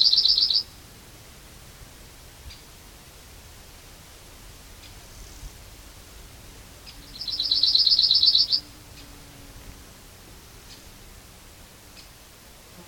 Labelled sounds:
Cirl Bunting (Emberiza cirlus)
- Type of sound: song